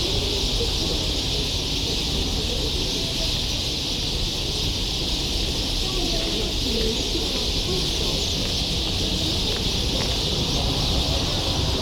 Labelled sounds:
House Sparrow (Passer domesticus)
- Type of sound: song